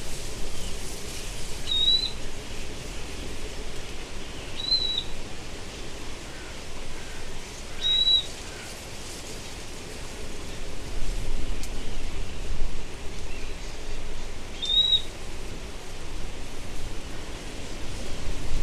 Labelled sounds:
Water Rail (Rallus aquaticus)
- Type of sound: call